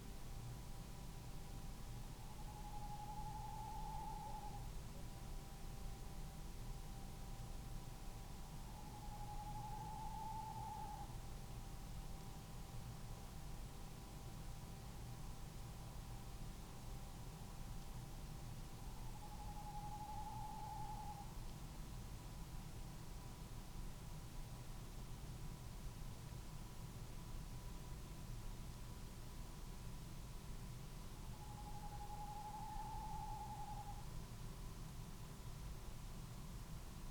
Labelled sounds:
Tawny Owl (Strix aluco)